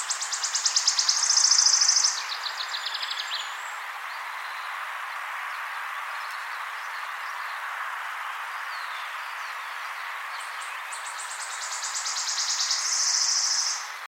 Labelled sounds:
Wood Warbler (Phylloscopus sibilatrix)